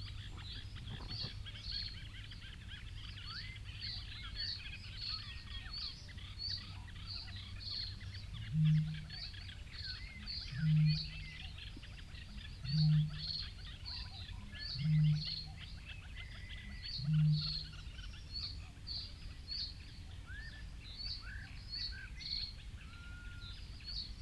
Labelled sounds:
Eurasian Bittern (Botaurus stellaris)
- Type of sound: song